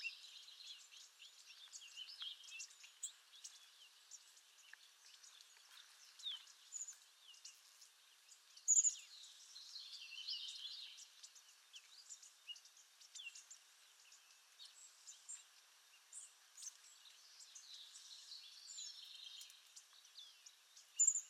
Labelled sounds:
American Bushtit (Psaltriparus minimus)
- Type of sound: call